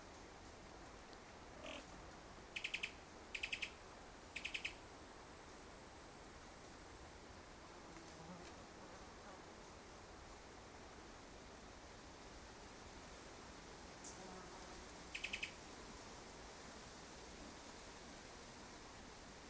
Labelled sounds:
Cuban Tody (Todus multicolor)
- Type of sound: song
- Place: Reserva de Fauna Bermejas, E of Playa Giron, Cienfuegos, Cuba
- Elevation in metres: 5
- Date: 2010-12-10 09:27